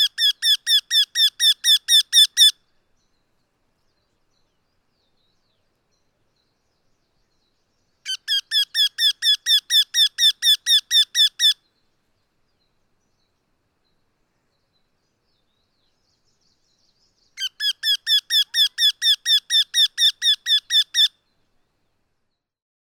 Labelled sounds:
Eurasian Wryneck (Jynx torquilla)
- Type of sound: song